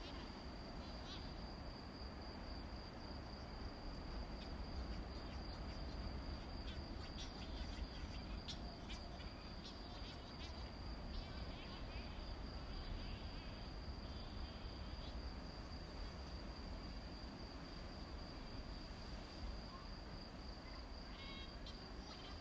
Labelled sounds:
Cory's Shearwater (Calonectris borealis)
- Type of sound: song